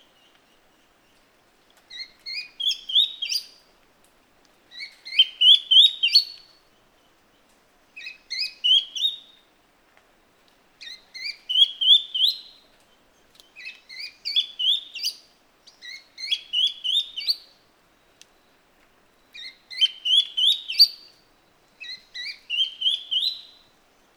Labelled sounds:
Grey-throated Leaftosser (Sclerurus albigularis)